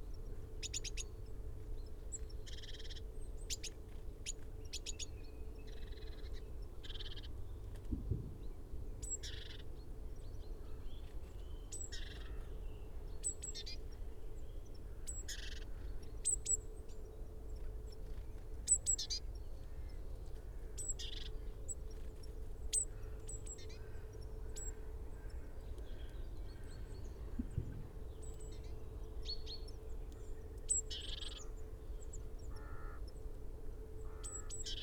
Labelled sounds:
Great Tit (Parus major)
- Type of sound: call